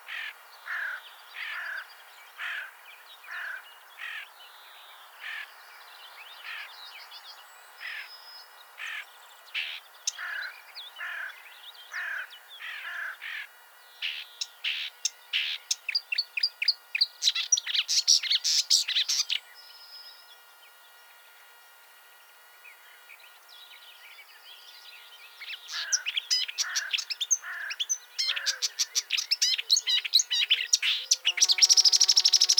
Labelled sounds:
Marsh Warbler (Acrocephalus palustris)